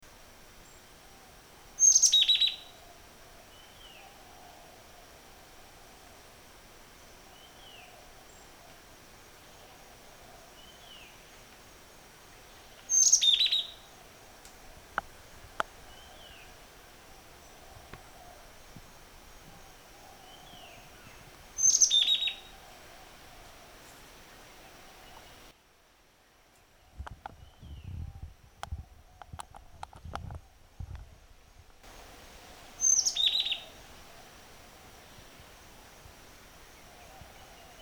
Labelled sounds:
Hainan Blue Flycatcher (Cyornis hainanus)
- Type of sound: song
- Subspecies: hainanus
- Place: Andong Bor Community Forest, Oddar Meanchey Province, Cambodia
- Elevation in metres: 65
- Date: 2010-11-09 09:45